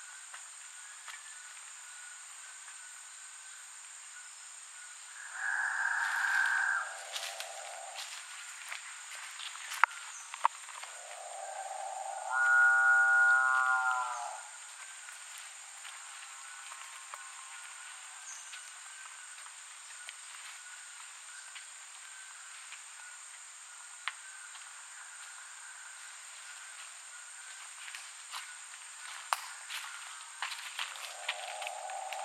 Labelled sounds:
Capuchinbird (Perissocephalus tricolor)
- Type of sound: call